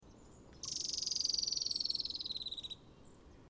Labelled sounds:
White-striped Woodcreeper (Lepidocolaptes leucogaster)
- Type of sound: song
- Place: Sendero NE del Restaurante "El Paso del Venado", Mexico
- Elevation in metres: 3000
- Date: 2021-11-10 10:00